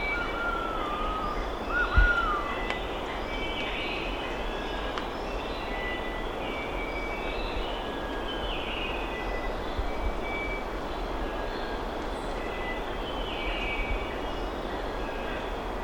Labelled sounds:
Chestnut-breasted Wren (Cyphorhinus thoracicus)
- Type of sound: song